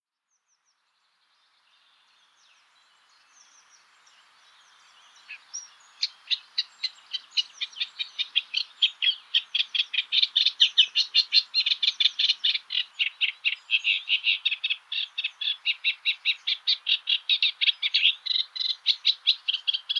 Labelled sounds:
Eurasian Reed Warbler (Acrocephalus scirpaceus)
- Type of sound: song
- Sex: male
- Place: Doetinchem, Doetinchem, Gelderland, Netherlands
- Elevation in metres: 20
- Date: 2018-05-22 07:55